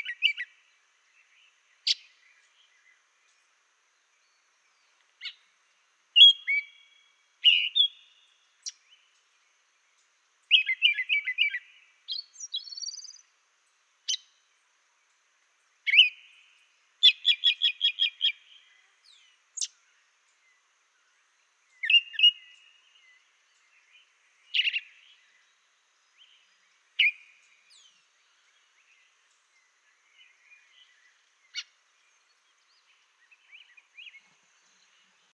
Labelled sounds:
Black Thrush (Turdus infuscatus)
- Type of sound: song